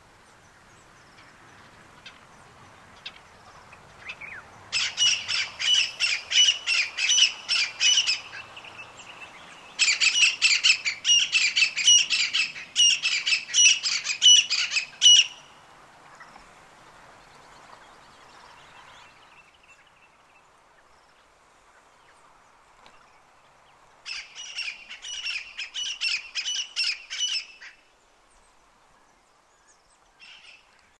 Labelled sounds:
Crested Francolin (Ortygornis sephaena)
- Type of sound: call